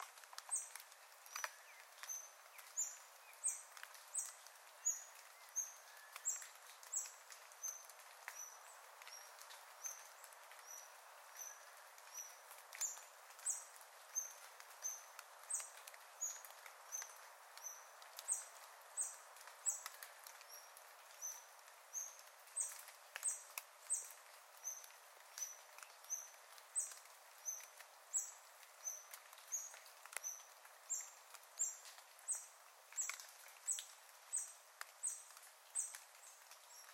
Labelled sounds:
Amethyst-throated Mountaingem (Lampornis amethystinus)
- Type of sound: song
- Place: km 2, Ocosingo Highway, Chiapas, Mexico
- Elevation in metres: 2420
- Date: 2010-07-19
- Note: Lone adult male perched approx 1.5m off ground singing persistantly at dawn